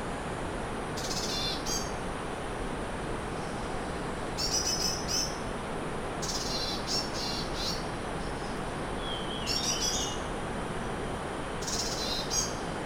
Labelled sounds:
White-bellied Erpornis (Erpornis zantholeuca)